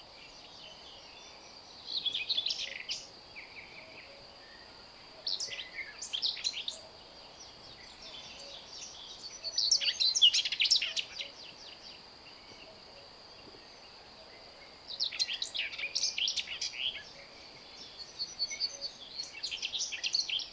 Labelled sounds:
Common Whitethroat (Curruca communis)